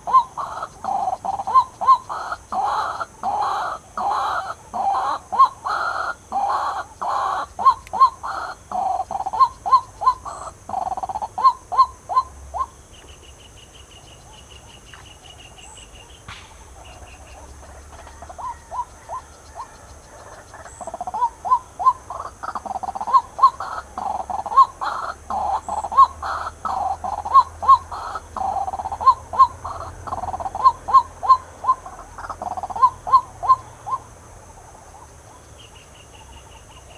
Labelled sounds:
White-breasted Waterhen (Amaurornis phoenicurus)
- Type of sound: song